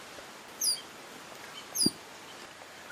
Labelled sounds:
Blue-tufted Starthroat (Heliomaster furcifer)
- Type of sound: call
- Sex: female
- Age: adult
- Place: Santa Rita do Novo Destino, Goiás, Chácara Jayrson, Brazil
- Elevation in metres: 500
- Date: 2022-06-17 6:36